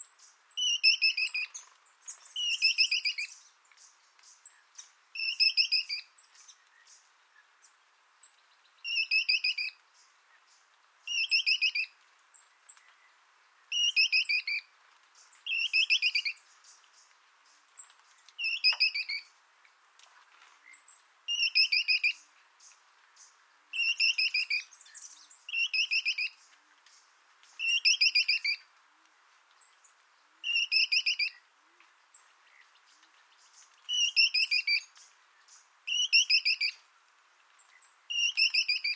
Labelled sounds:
Paramillo Tapaculo (Scytalopus canus)
- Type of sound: song
- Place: Dusky-starfrontlet Reserve. Urrao. Antioquia, Colombia
- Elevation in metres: 3500
- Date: 2017-01-08 12:30